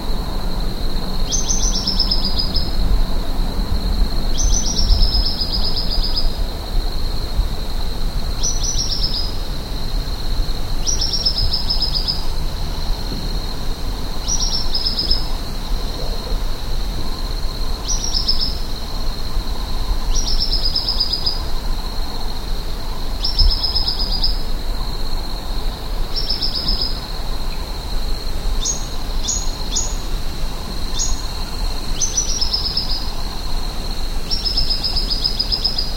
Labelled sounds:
Fork-tailed Sunbird (Aethopyga christinae)
- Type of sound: song